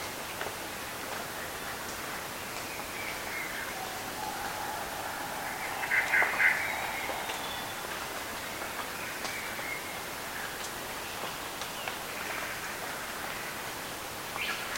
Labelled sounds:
Little Greenbul (Eurillas virens)
- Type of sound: song